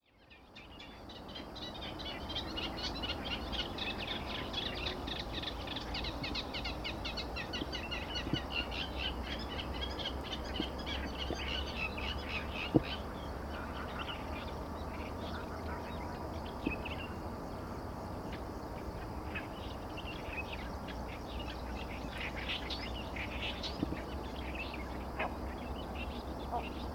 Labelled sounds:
Eurasian Reed Warbler (Acrocephalus scirpaceus)
- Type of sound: song
- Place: Ain al-Fayda, Abu Dhabi, United Arab Emirates
- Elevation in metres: 220
- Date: 2021-02-16 08:00
- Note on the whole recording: One of c5 in area; all singing in early spring. In dense phragmites bed alongside track; not seen